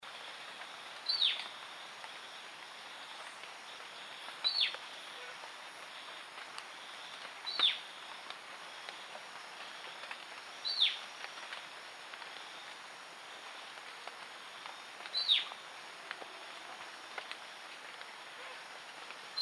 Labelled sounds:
Dot-winged Antwren (Microrhopias quixensis)
- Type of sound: call
- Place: Rio Chandless, Parque Estadual Chandless, Manoel Urbano, Acre, Brazil
- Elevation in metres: 200
- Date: 2008-02-17 14:10
- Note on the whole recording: DCB 603-12